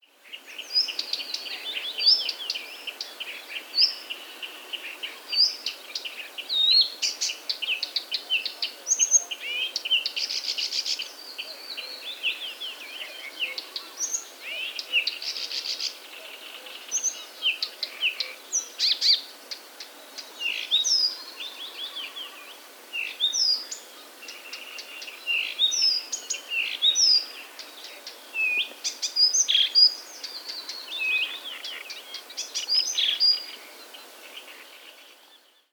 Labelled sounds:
Blyth's Reed Warbler (Acrocephalus dumetorum)
- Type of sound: song
- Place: Siikalahti, Parikkala, South Karelia, Finland
- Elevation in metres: 70
- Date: 2017-06-15 08:17